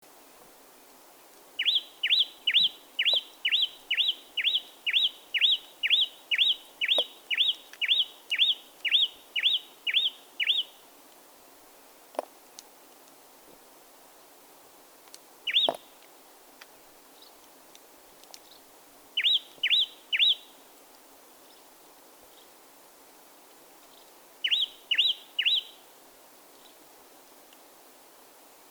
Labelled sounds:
Long-billed Wren (Cantorchilus longirostris)
- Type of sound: call, song
- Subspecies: bahiae
- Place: Inhambupe, Inhambupe, Bahia, Brazil
- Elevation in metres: 180
- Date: 2014-03-19 06:00